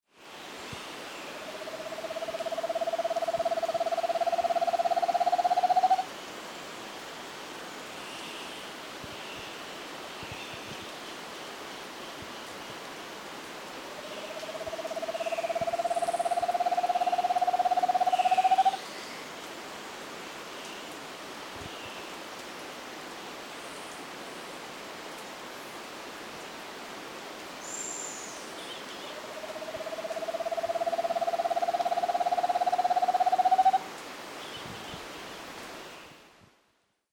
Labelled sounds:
Giant Antpitta (Grallaria gigantea)
- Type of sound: song
- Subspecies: hylodroma
- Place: Paz de las Aves, Pichincha, Ecuador
- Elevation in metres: 1850
- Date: 2008-03-04 06:30
- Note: Natural song delivered from an elevated perch in a tree, perhaps 10m above ground on a steep slope leading down to a stream